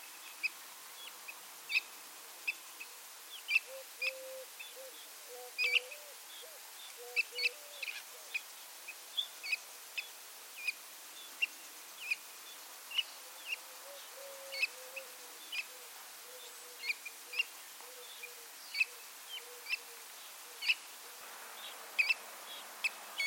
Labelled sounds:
Ash-throated Flycatcher (Myiarchus cinerascens)